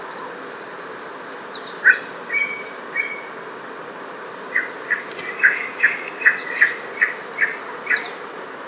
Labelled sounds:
Brazilian Merganser (Mergus octosetaceus)
- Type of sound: call
- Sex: male
- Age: adult
- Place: Alto Paraíso de Goiás, Alto Paraíso de Goiás, Goiás, Brazil
- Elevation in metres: 1200
- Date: 2021-06-24 10:52